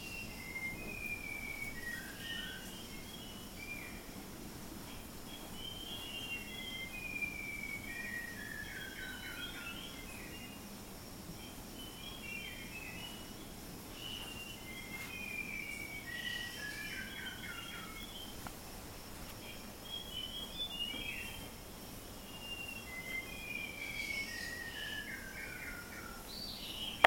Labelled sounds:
Visayan Shama (Copsychus superciliaris)
- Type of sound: masl approx song